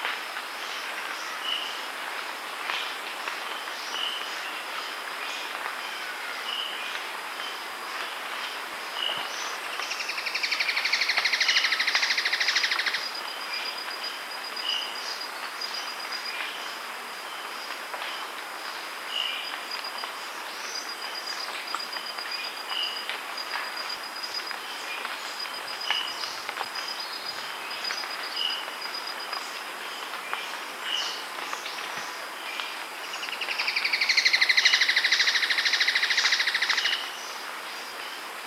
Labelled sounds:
Alagoas Foliage-gleaner (Philydor novaesi)